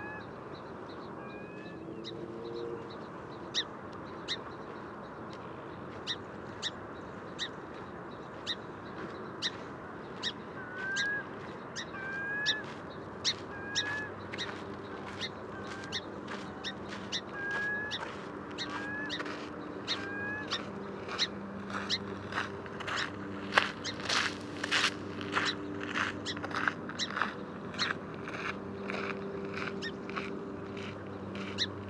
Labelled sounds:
Song Sparrow (Melospiza melodia)
- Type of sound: call